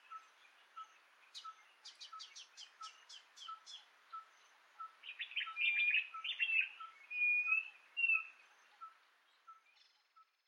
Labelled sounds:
Klaas's Cuckoo (Chrysococcyx klaas)
- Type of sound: song